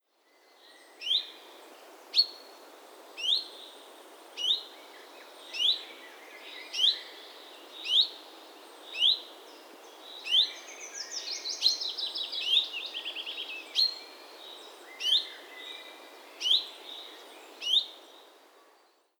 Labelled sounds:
Common Chaffinch (Fringilla coelebs)
- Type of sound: call
- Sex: male
- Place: Żwaków Rogatki (near Tychy), Tychy, śląskie, Poland
- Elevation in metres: 240
- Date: 2020-05-07 17:45